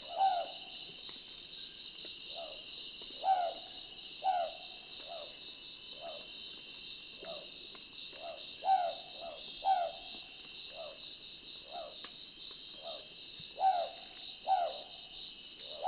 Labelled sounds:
Papuan Boobook (Ninox theomacha)
- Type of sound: song